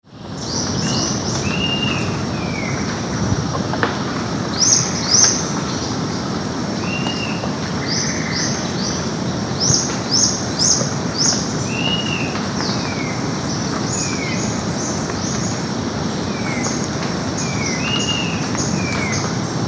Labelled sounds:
Rufous-tailed Stipplethroat (Epinecrophylla erythrura)
- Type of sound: song
- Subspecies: erythrura
- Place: Morona-Santiago: e-slope Cord. de Cutucú: Uuntsuants, Ecuador
- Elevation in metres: 850
- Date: 2002-01-30 08:14